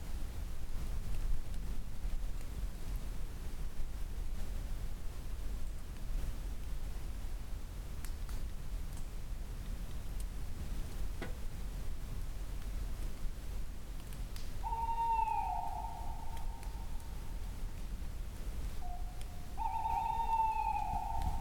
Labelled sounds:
Tawny Owl (Strix aluco)
- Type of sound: song